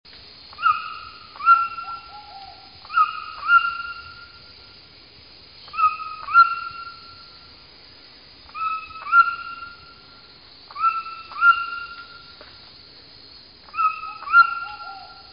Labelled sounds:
White-throated Toucan (Ramphastos tucanus)
- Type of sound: call
- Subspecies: cuvieri
- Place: La Selva Lodge, Sucumbios/Napo, Ecuador
- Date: 1990-07-27